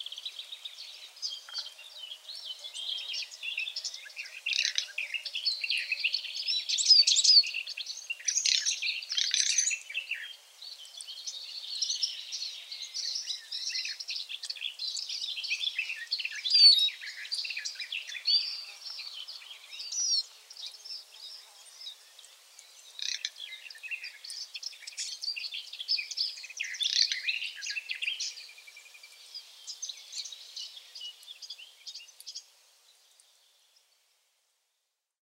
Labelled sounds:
Garganey (Spatula querquedula)
- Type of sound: call